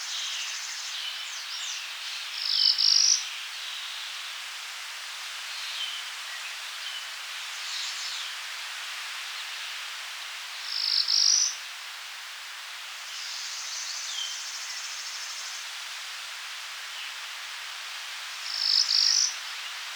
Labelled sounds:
Cerulean Warbler (Setophaga cerulea)
- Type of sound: song